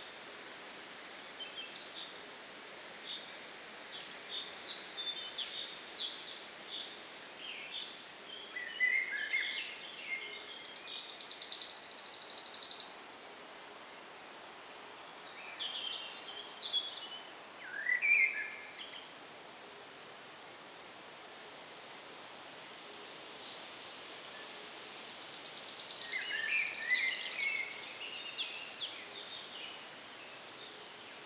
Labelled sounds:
Wood Warbler (Phylloscopus sibilatrix)
- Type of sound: song